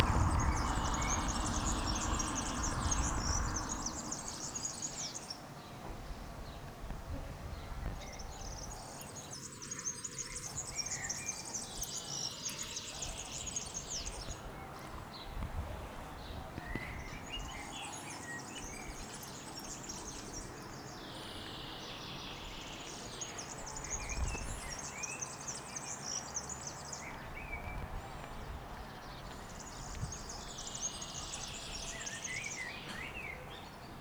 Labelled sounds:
European Serin (Serinus serinus)
- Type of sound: song
- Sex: male
- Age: adult
- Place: Bratislava, Bratislava IV, Bratislavský kraj, Slovakia
- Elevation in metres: 160
- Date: 2023-06-03 11:00
- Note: the village, clear sky, light breeze, +19 degrees Celsius, high-passed